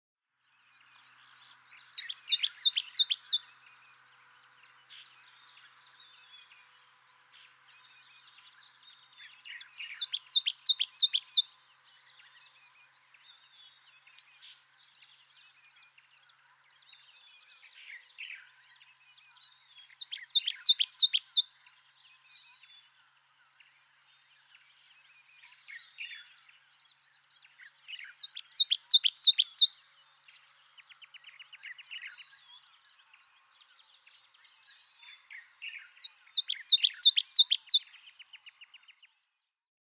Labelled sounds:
Somali Bunting (Emberiza poliopleura)
- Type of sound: song
- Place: South of Yabello, Ethiopia
- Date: 2015-12-15 7:00